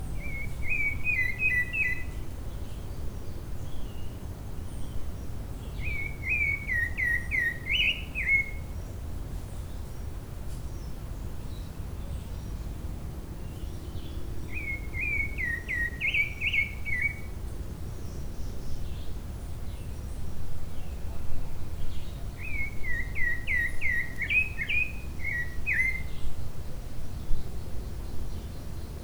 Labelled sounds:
Pale-breasted Thrush (Turdus leucomelas)
- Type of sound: song
- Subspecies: leucomelas
- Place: Parque da Cidade, Niterói, Rio de Janeiro, Brazil
- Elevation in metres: 260
- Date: 2019-09-10 08:15